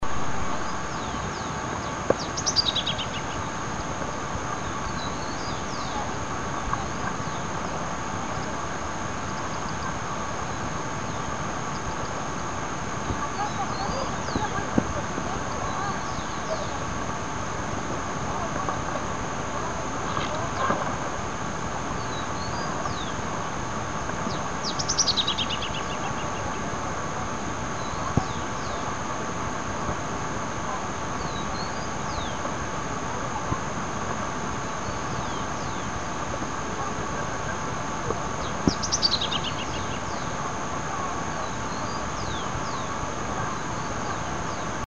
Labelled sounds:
Southern Yellowthroat (Geothlypis velata)
- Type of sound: call
- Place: Santa Ana, Dpto. Federacion, Entre Rios, Argentina
- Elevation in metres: 41
- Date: 2001-01-14 19:00